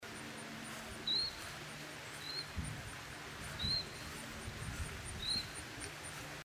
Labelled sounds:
Least Sandpiper (Calidris minutilla)
- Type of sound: call
- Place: Montauk Point, Long Island, New York, United States
- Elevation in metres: 0
- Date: 2014-08-08 08:00